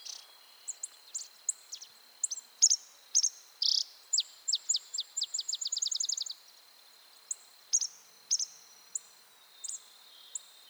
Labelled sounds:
Botteri's Sparrow (Peucaea botterii)
- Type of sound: song